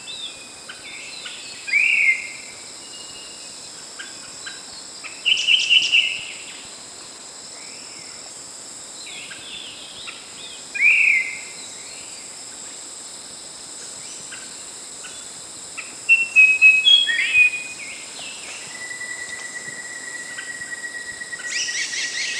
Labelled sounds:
Philippine Bulbul (Hypsipetes philippinus)
- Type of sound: call, song
- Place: Davao City, Davao del Sur, Davao Region, Philippines
- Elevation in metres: 1100
- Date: 1985-03-22 07:15
- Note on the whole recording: A few up in trees at forest edge on slope at 1100m